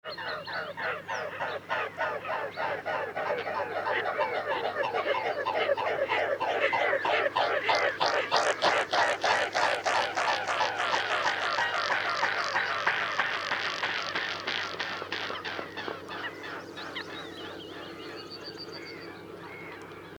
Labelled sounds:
Mute Swan (Cygnus olor)
- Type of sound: wingbeats
- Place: Hornborgarsjön, Västergötland, Sweden
- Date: 2011-04-30 09:17